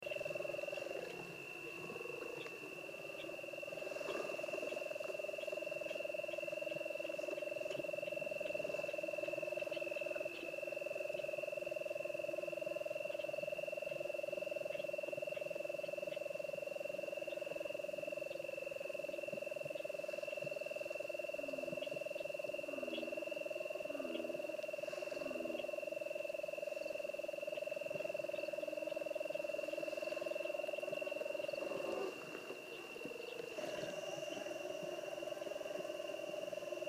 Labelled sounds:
Lesser Nighthawk (Chordeiles acutipennis)
- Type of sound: song
- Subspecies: texensis
- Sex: male
- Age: adult
- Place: Mittry Lake, Yuma County, Arizona, United States
- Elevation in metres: 50
- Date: 2021-05-13 20:20
- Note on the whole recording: not seen; more than one individual; nearly totally dark now